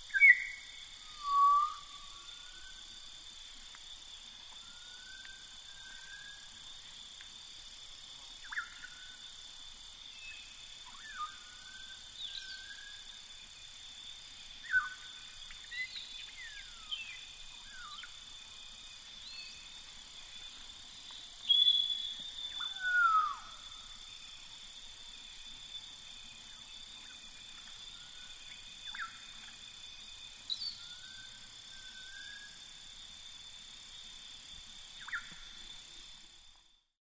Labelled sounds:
Grey Parrot (Psittacus erithacus)
- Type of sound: call